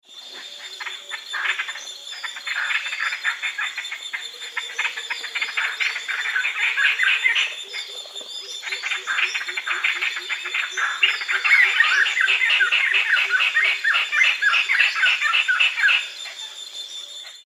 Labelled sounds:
Cabanis's Greenbul (Phyllastrephus cabanisi)
- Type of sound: call, song
- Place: Kasanka National Park, Zambia
- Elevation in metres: 1200
- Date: 2020-03-09
- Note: agitated response to playback